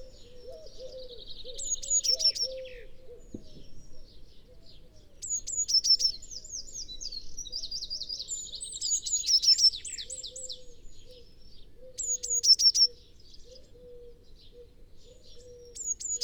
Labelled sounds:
Eurasian Blue Tit (Cyanistes caeruleus)
- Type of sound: call